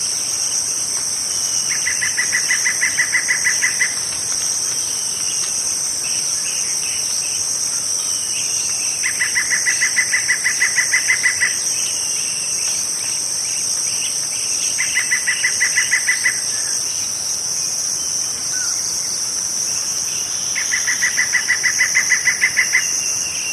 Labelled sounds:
Stork-billed Kingfisher (Pelargopsis capensis)
- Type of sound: call
- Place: Ghodaghodi Lake Area, Kailali, Far-Western Region, Nepal
- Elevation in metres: 180
- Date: 2015-07-20 02:30